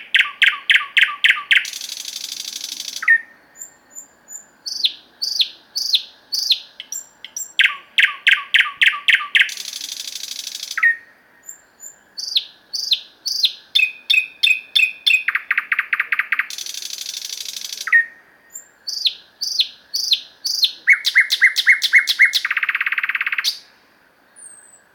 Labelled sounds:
Thrush Nightingale (Luscinia luscinia)
- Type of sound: song